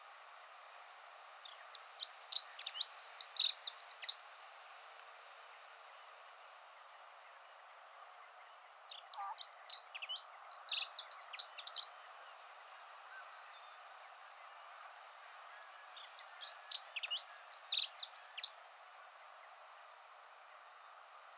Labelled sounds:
Dunnock (Prunella modularis)
- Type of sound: song
- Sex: male
- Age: adult
- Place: Arrondissement de Bayeux (near Saint-Pierre-du-Mont), Calvados, Normandy, France
- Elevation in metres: 20
- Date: 2024-03-06 13:49